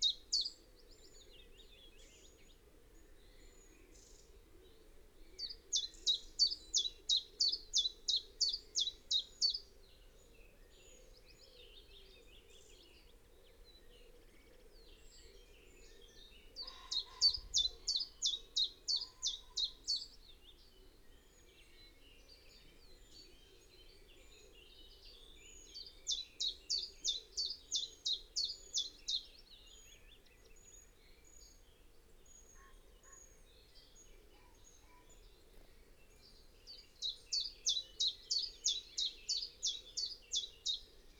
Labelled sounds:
Common Chiffchaff (Phylloscopus collybita)
- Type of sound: song